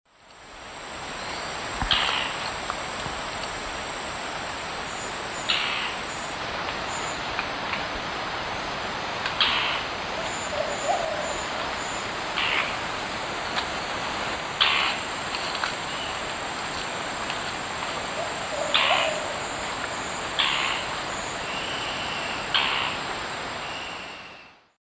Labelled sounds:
Buff-throated Foliage-gleaner (Automolus ochrolaemus)
- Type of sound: call
- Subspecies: turdinus
- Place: Sucumbíos: Pañacocha, left (n) bank Río Napo, Ecuador
- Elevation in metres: 230